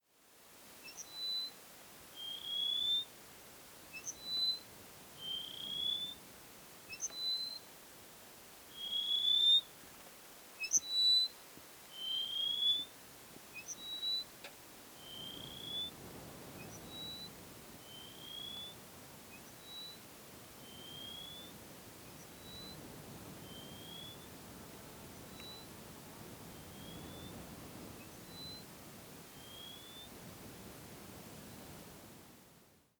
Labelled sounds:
Bar-tailed Lark (Ammomanes cinctura)
- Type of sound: song
- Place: Souk El Ahed, Kebili, Tunisia
- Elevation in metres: 30
- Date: 2016-02-19 14:45